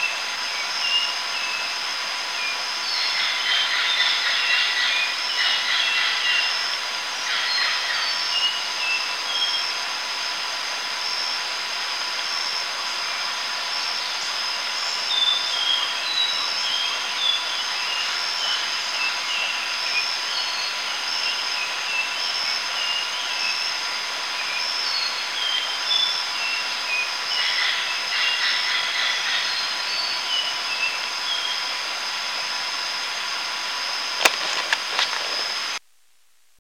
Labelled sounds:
Northern Nightingale-Wren (Microcerculus philomela)
- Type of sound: song